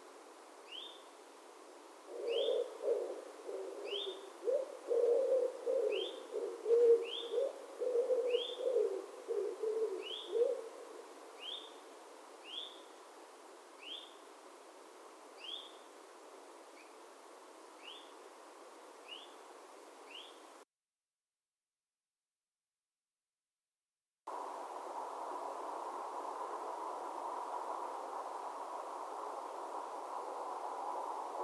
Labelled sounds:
Common Wood Pigeon (Columba palumbus)
- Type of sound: song
- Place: Stadtwald Augsburg, WEST OF LANGES GERÄUMT, Germany
- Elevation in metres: 500
- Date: 2015-08-01 19:30
- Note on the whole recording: "song & wing clipping" -- in mixed forest -- sound was trapped. -- originaly the cut is 19 min. long